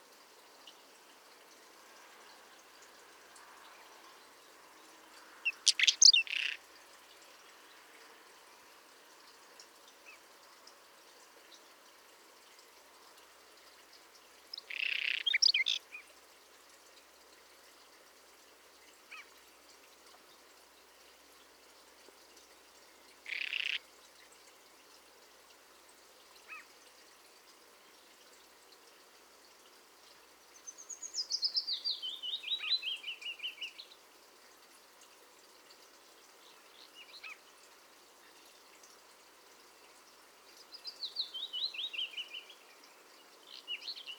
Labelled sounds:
Whinchat (Saxicola rubetra)
- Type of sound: song